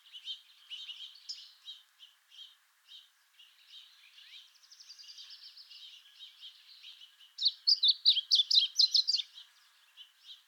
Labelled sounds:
Varied Bunting (Passerina versicolor)
- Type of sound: subsong